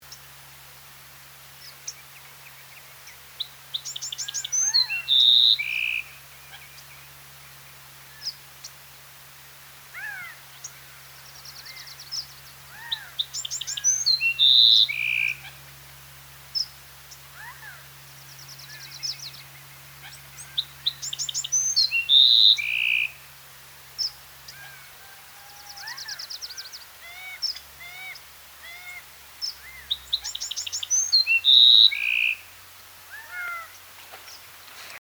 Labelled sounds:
Bewick's Wren (Thryomanes bewickii)
- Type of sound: song
- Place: Warm Springs Natural Area, Clark County, Nevada, United States
- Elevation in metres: 550
- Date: 2019-04-27 09:30
- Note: About 30ft away in mixed mesquite and quail bush